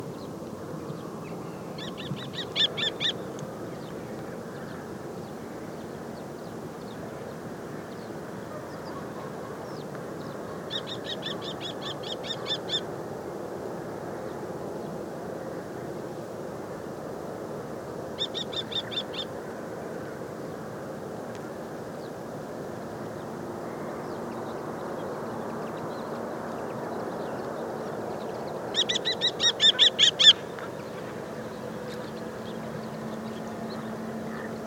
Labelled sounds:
Common Kestrel (Falco tinnunculus)
- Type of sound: flight call
- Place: Power Head, County Cork, Ireland
- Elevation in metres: 20
- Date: 2021-10-12 14:30